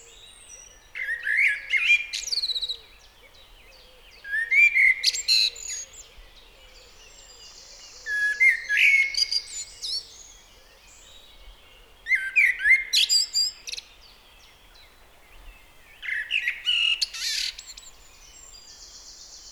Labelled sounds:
Common Blackbird (Turdus merula)
- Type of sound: song